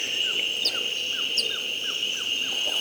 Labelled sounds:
Dot-eared Coquette (Lophornis gouldii)
- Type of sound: flight call
- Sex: male
- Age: adult
- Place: Senador José Porfírio, Pará, Brazil
- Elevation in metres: 10
- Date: 2021-11-11 09:00